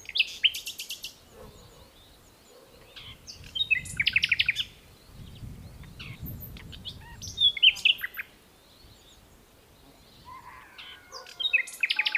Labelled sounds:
Common Nightingale (Luscinia megarhynchos)
- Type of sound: song